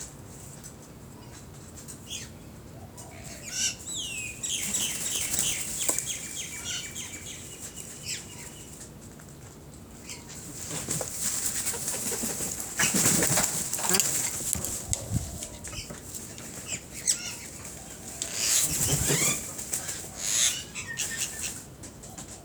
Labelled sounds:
Australian White Ibis (Threskiornis molucca)
- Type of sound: call